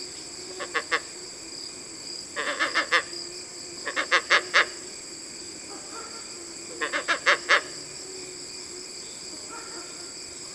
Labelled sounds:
Blyth's Hornbill (Rhyticeros plicatus)
- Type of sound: call